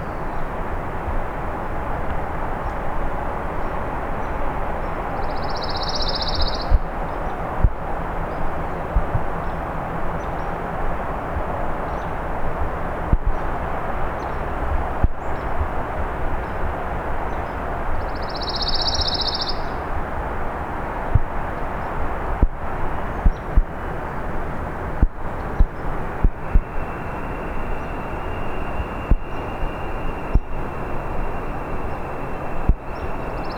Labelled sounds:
Pine Warbler (Setophaga pinus)
- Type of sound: song